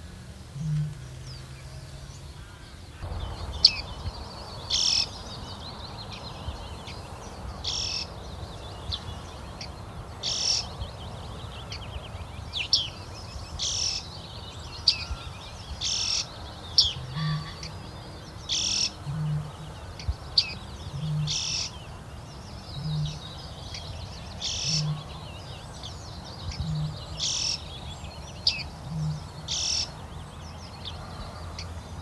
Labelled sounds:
Bearded Reedling (Panurus biarmicus)
- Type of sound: calls of a group of 3-5 males and 1 female